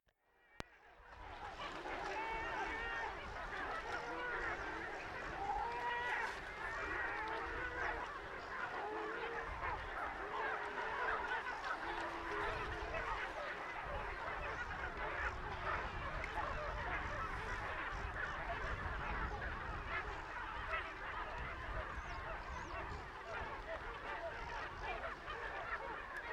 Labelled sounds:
Great White Pelican (Pelecanus onocrotalus)
- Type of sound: begging call
- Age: nestling
- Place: Dagana, Saint-Louis Region, Senegal
- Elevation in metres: 0
- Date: 2020-01-30 11:30